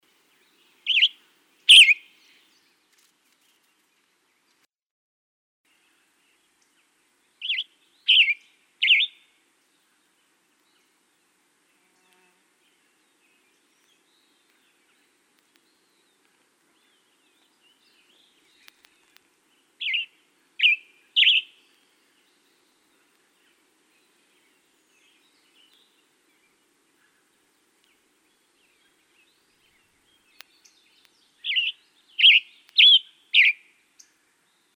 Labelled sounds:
Western Tanager (Piranga ludoviciana)
- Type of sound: song
- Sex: male
- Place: Antelope Valley, Sierra County, California, United States
- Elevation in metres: 1500
- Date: 2000-06-15 09:51